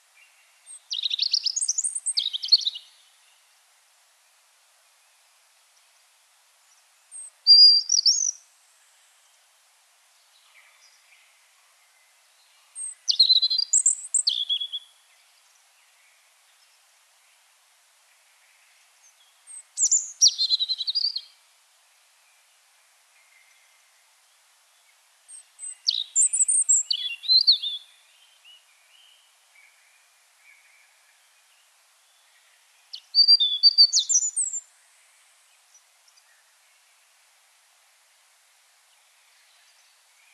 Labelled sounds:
European Robin (Erithacus rubecula)
- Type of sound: song